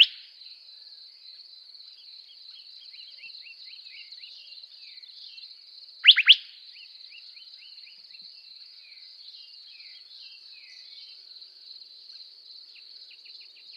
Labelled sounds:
Curve-billed Thrasher (Toxostoma curvirostre)
- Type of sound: call